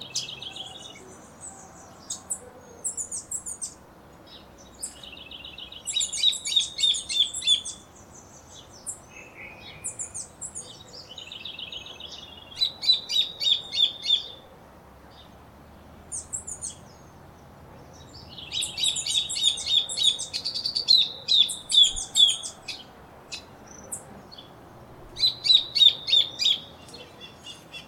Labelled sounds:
Orange-eyed Thornbird (Phacellodomus erythrophthalmus)
- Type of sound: song